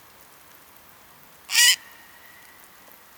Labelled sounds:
Grey Heron (Ardea cinerea)
- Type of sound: call, flight call, nocturnal flight call
- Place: Gif-sur-Yvette, Essonne, Île-de-France, France
- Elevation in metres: 60
- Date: 2020-11-29 17:30